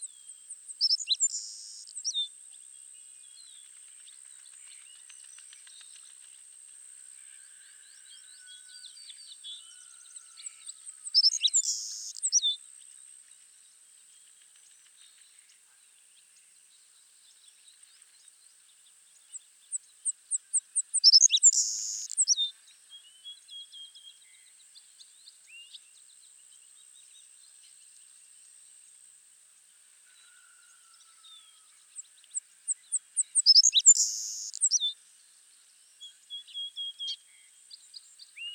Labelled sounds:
Savannah Sparrow (Passerculus sandwichensis)
- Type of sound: song